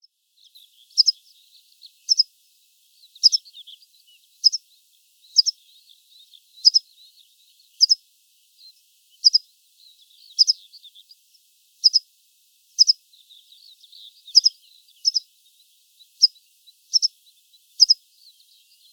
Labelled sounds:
Meadow Pipit (Anthus pratensis)
- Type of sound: call
- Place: Germany Ruesdorfer Moor, Heide, Dithmarschen, Schleswig-Holstein, Germany
- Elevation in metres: 0
- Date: 2013-05-30 06:41